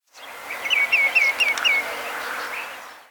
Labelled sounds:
Common Greenshank (Tringa nebularia)
- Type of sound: flight call
- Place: HaArava Region (near Eilat), Be'er Sheva, South District, Israel
- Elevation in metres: 10
- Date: 2016-04-12 09:13